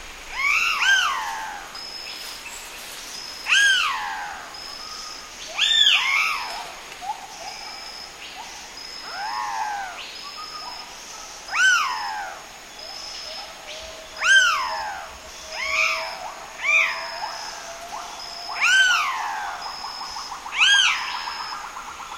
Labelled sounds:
Banded Broadbill (Eurylaimus javanicus)
- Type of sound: call
- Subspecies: brookei
- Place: Tabin Wildlife Preserve, Lahad Datu, Sabah, Malaysia
- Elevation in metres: 280
- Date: 2013-08-24 07:00